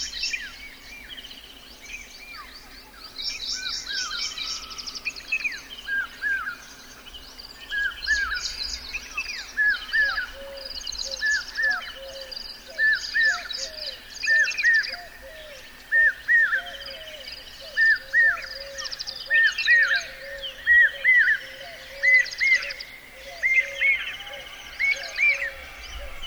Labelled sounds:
Large Hawk-Cuckoo (Hierococcyx sparverioides)
- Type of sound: song